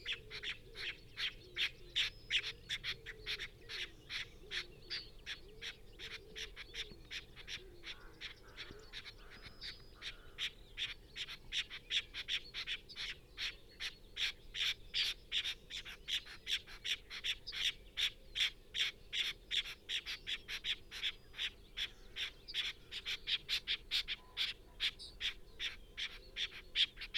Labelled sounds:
Red-legged Partridge (Alectoris rufa)
- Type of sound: call